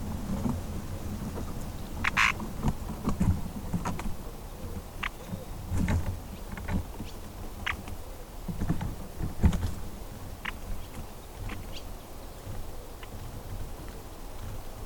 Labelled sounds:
Great Spotted Woodpecker (Dendrocopos major)
- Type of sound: call